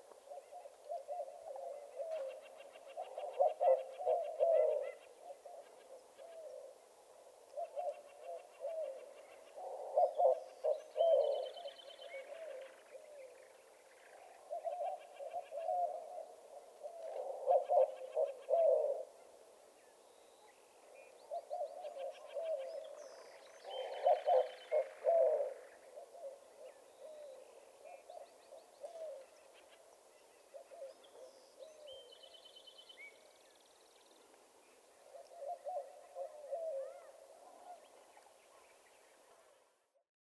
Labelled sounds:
White-winged Dove (Zenaida asiatica)
- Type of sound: song